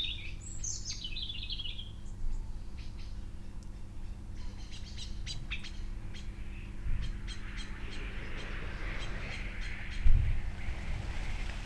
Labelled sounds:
Common Blackbird (Turdus merula)